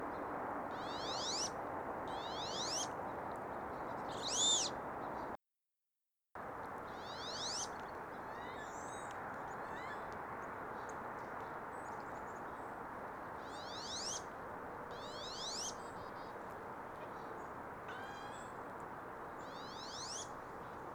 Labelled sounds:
Wood Duck (Aix sponsa)
- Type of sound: call
- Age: adult
- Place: Burnaby Lake Regional Park, British Columbia, Canada
- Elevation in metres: 10
- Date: 2019-11-11 09:00